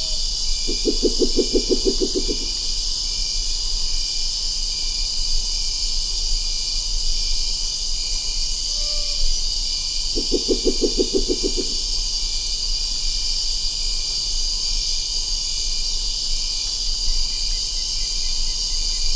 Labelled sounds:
Spectacled Owl (Pulsatrix perspicillata)